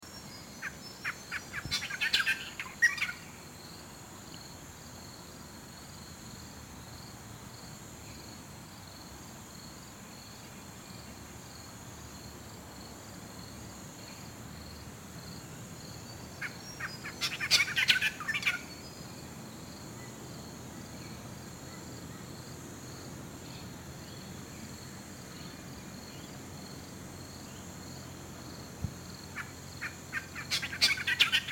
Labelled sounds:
Spangled Drongo (Dicrurus bracteatus)
- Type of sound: song
- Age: adult
- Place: Bilambil Heights, New South Wales, Australia
- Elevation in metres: 0
- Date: 2021-12-31 07:30
- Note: A bird singing on an exposed branch